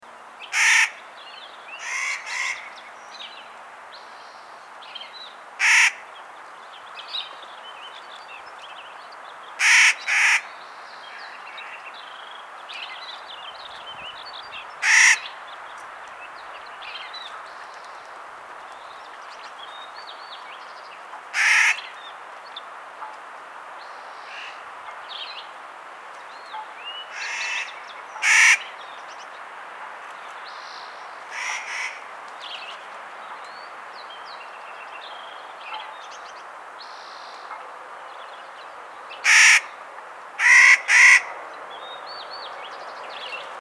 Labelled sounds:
Clark's Nutcracker (Nucifraga columbiana)
- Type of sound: call
- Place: Throop Peak Trail, Angeles National Forest, Los Angeles County, California, United States
- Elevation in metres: 2600
- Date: 2015-05-07 10:48